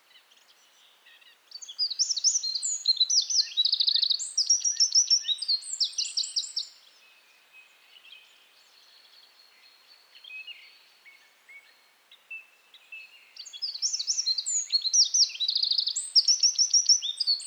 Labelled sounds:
Eurasian Wren (Troglodytes troglodytes)
- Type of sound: song